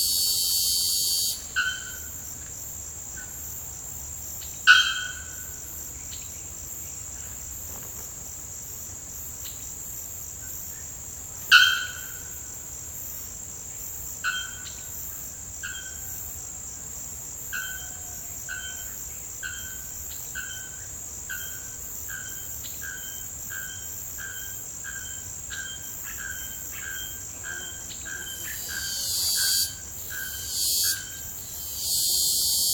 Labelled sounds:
Bare-throated Bellbird (Procnias nudicollis)
- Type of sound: call